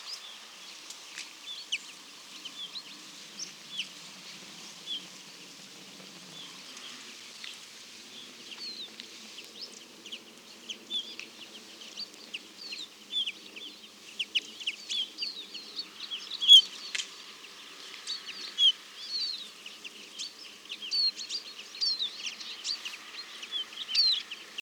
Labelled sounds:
Eurasian Bullfinch (Pyrrhula pyrrhula)
- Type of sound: flight call
- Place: Héliport CROSS Gris Nez (near Audinghen), Pas-de-Calais, Hauts-de-France, France
- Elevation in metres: 50
- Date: 2021-10-17 09:00